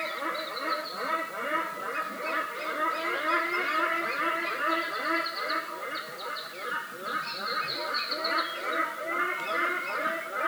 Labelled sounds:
Black-and-white-casqued Hornbill (Bycanistes subcylindricus)
- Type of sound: call